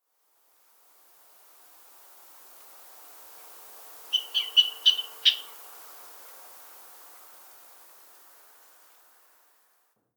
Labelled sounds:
Water Rail (Rallus aquaticus)
- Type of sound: aberrant, flight call, nocturnal flight call
- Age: adult
- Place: Ida Gerhard, Netherlands
- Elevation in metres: 10
- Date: 2022-03-26 23:45